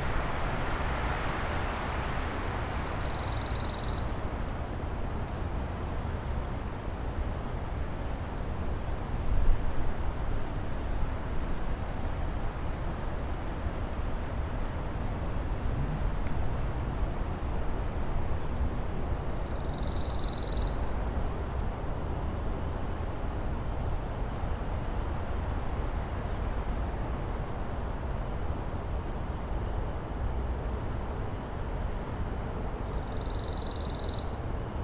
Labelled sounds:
Pine Warbler (Setophaga pinus)
- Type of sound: song